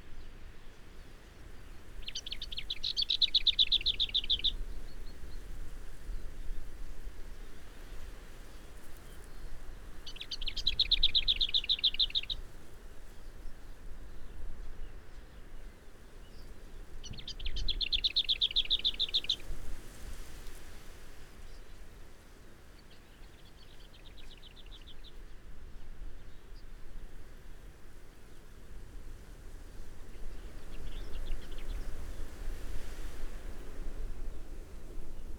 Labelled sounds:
Lesser Whitethroat (Curruca curruca)
- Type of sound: song